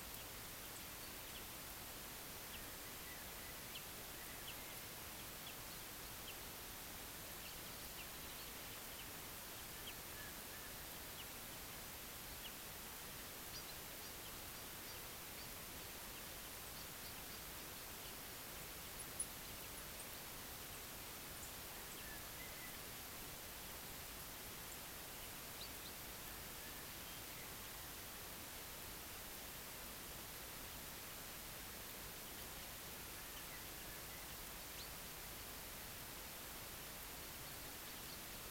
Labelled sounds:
Common Chaffinch (Fringilla coelebs)
- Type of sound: nocturnal flight call